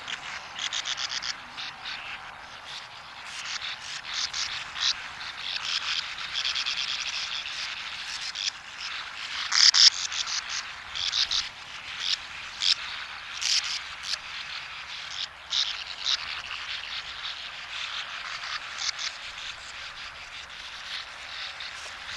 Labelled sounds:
Sand Martin (Riparia riparia)